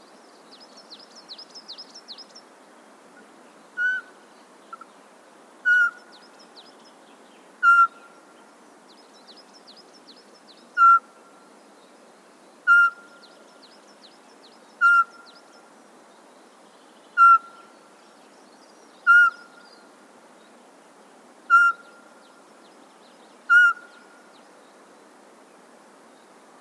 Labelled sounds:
Eurasian Pygmy Owl (Glaucidium passerinum)
- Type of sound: song